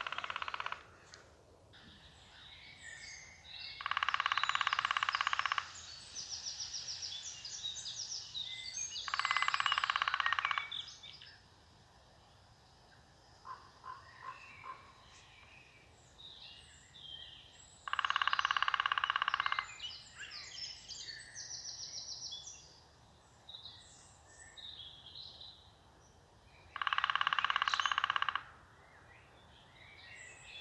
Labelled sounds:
Lesser Spotted Woodpecker (Dryobates minor)
- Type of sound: drumming